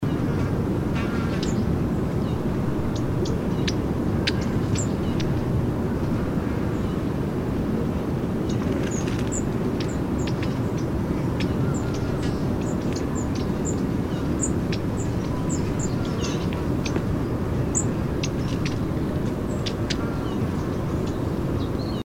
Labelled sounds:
Long-tailed Tit (Aegithalos caudatus)
- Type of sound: call, flight call
- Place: P.N. Serra de Collserola El Barcelonès (near Barcelona), Barcelona, Catalonia, Spain
- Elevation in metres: 440
- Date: 2014-10-10 10:00
- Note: A small flock moving from tree to tree. A very noisy area, recording not filtered